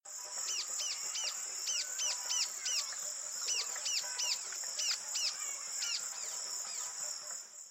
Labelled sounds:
Singing Cisticola (Cisticola cantans)
- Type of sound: call
- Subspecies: swanzii
- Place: Campement Kangaba, Koulikoro, Mali
- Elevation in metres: 400
- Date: 2016-01-09 18:30
- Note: alarm call?